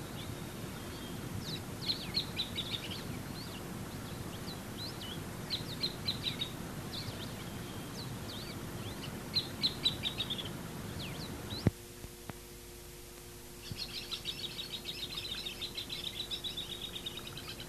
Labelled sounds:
Creamy-crested Spinetail (Cranioleuca albicapilla)